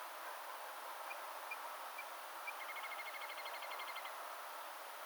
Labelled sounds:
Little Grebe (Tachybaptus ruficollis)
- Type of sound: nocturnal flight call
- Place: Marki, Wołomin County, Masovian Voivodeship, Poland
- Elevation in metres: 80
- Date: 2020-04-22 23:00